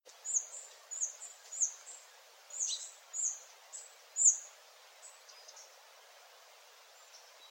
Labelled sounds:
Hawfinch (Coccothraustes coccothraustes)
- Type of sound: flight call
- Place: Zoljani, Općina Oprisavci, Brodsko-posavska županija, Croatia
- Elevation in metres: 80
- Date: 2021-08-12 09:00